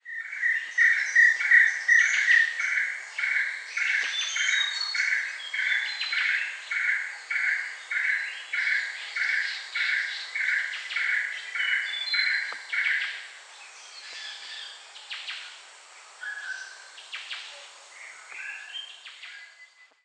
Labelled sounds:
Blue-eared Barbet (Psilopogon duvaucelii)
- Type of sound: song
- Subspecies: duvaucelii
- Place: Bentong, Bentong, Pahang, Malaysia
- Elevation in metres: 900
- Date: 2019-06-27 08:00